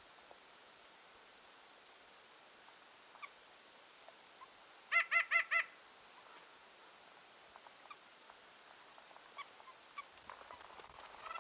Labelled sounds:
White-breasted Nuthatch (Sitta carolinensis)